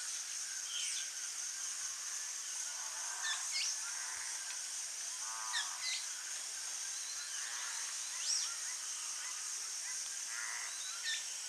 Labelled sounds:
Blue-grey Tanager (Thraupis episcopus)